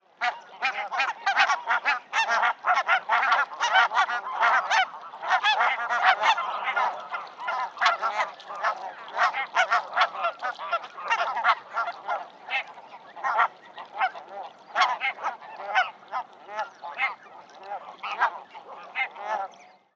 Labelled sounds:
Barnacle Goose (Branta leucopsis)
- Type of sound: call
- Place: Åheden, Umeå Municipality, Västerbottens län, Sweden
- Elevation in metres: 0
- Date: 2022-09-05 09:00